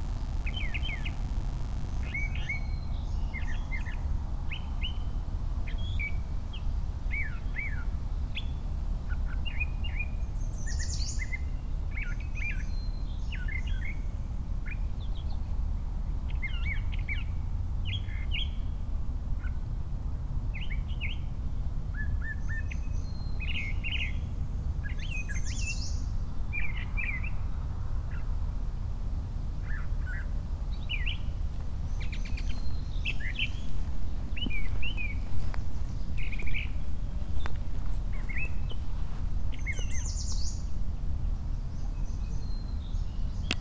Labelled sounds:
Brown Thrasher (Toxostoma rufum)
- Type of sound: song